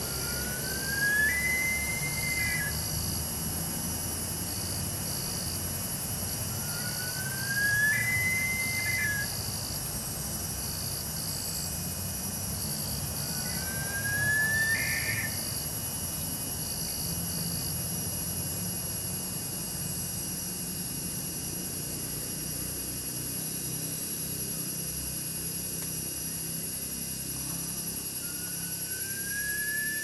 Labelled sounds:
Green-backed Kingfisher (Actenoides monachus)
- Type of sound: song